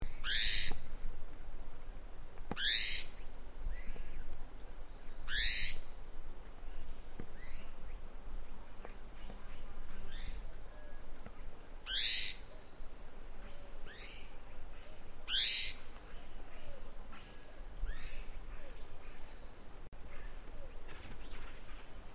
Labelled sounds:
Lesser Kiskadee (Philohydor lictor)
- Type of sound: call
- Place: Cristalino Jungle Lodge, MT, Brazil
- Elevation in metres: 260
- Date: 2011-09-11 16:55
- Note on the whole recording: Perched on a short snag in a wetland, in the "Ilha"